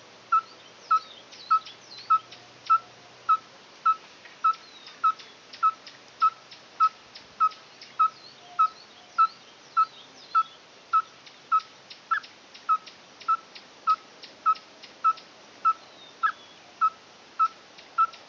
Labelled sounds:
Yellow-fronted Tinkerbird (Pogoniulus chrysoconus)